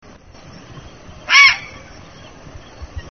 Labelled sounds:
Grey Heron (Ardea cinerea)
- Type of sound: call
- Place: River Krishna, Sangli, Maharashtra, India
- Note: bird gives this call when lands on feeding ground in the evening